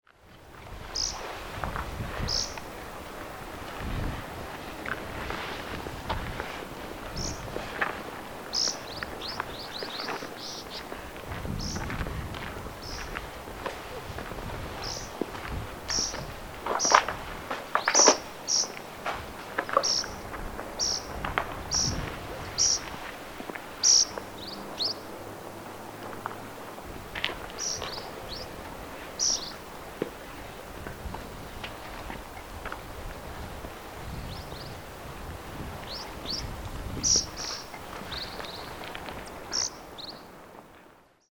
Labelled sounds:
Black-capped Swallow (Atticora pileata)
- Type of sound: call
- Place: Fuentes Georginas, Guatemala
- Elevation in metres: 2000
- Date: 2008-03-03 8:00